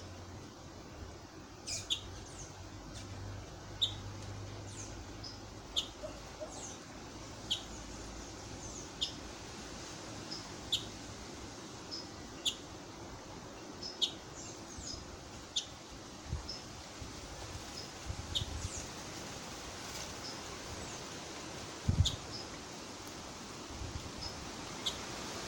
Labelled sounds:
White-lined Tanager (Tachyphonus rufus)
- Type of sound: call